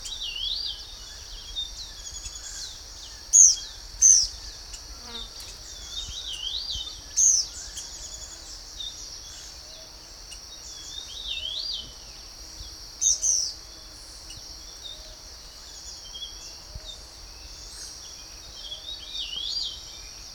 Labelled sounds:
Yellow-breasted Warbler (Phylloscopus montis)
- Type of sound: call
- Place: Subo, Apui, Alor, Indonesia
- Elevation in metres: 1100
- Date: 2014-04-06 16:44